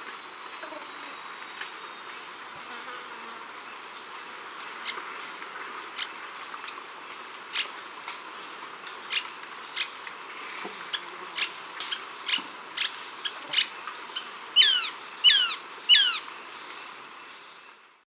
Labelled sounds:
Ochre-bellied Flycatcher (Mionectes oleagineus)